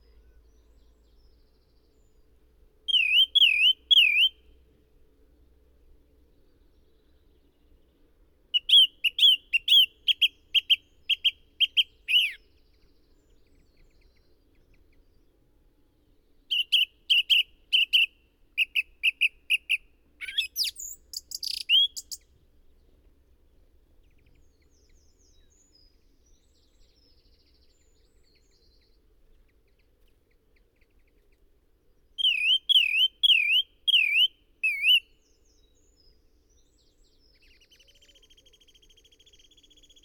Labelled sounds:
Song Thrush (Turdus philomelos)
- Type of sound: song